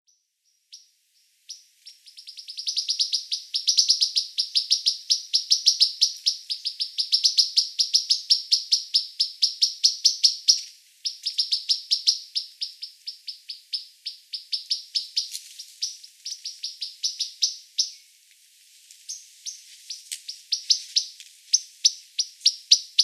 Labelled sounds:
North Island Robin (Petroica longipes)
- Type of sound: call
- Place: Te Urewera National Park (near Maungapohatu), Wairoa District, Hawke's Bay, New Zealand
- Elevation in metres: 700
- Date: 2011-06-19 09:35